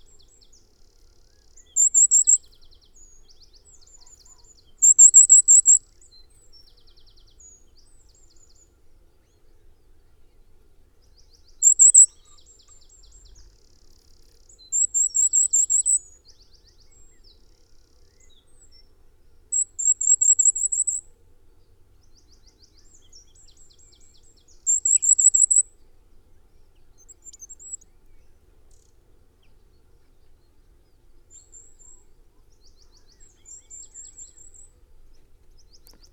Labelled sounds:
Goldcrest (Regulus regulus)